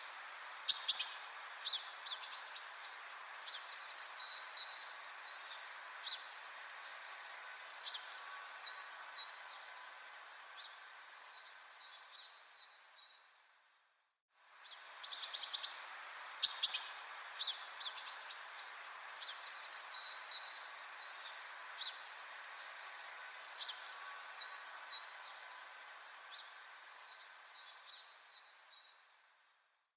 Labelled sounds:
Great Tit (Parus major)
- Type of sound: call